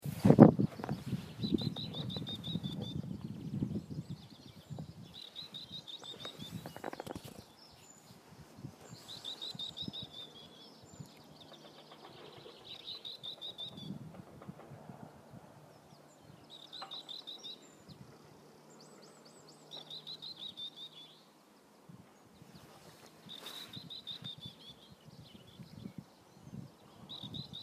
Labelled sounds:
Common Whitethroat (Curruca communis)
- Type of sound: song
- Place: East Cambridgeshire District (near Wicken), Cambridgeshire, England, United Kingdom
- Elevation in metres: 0
- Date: 2017-05-13 10:00